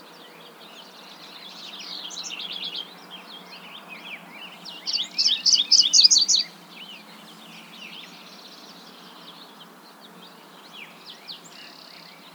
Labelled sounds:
MacGillivray's Warbler (Geothlypis tolmiei)
- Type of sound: song